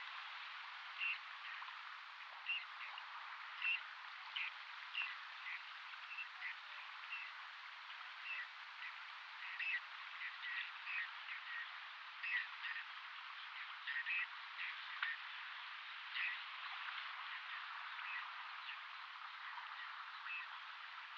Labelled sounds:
Whiskered Tern (Chlidonias hybrida)
- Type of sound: flight call
- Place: Comuna Sfântu Gheorghe, Județul Tulcea, Romania
- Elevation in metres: 0
- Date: 2016-04-27 10:00